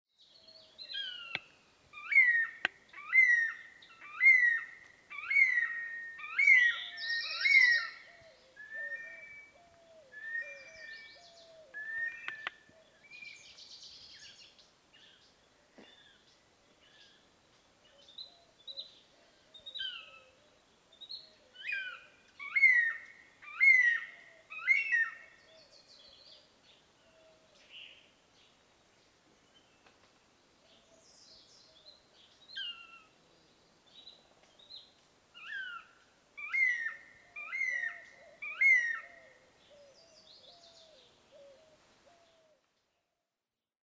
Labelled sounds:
Grey Hawk (Buteo plagiatus)
- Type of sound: call
- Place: Empire Gulch, Pima Co., AZ, United States
- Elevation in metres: 1300
- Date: 2011-05-31 07:12
- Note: Given not far from an active nest in a tall cottonwood. I believe these are territorial display calls from a mated pair - another pair seemed to be calling back very distantly upstream